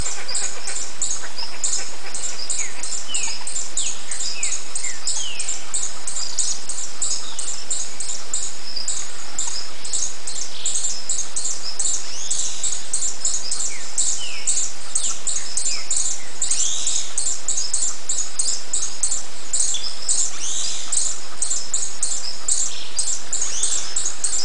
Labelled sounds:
Purple-crowned Plovercrest (Stephanoxis loddigesii)
- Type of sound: song
- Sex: male
- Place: Petrolândia, Santa Catarina, Brazil
- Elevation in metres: 900
- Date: 2010-10-23 09:59